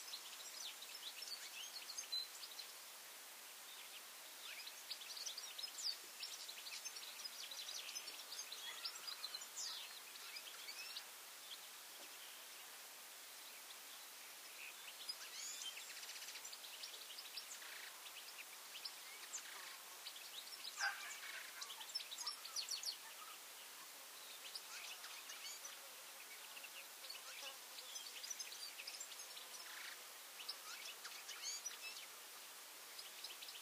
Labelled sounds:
European Goldfinch (Carduelis carduelis)